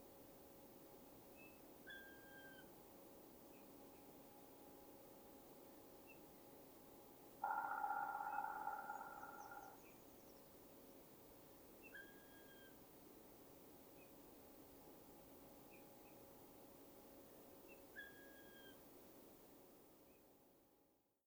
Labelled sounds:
Black Woodpecker (Dryocopus martius)